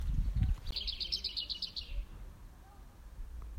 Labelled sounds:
Lesser Whitethroat (Curruca curruca)
- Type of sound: song
- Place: Åbyhøj, Aarhus, Aarhus Municipality, Central Denmark Region, Denmark
- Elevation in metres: 40
- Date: 2020-04-19 17:30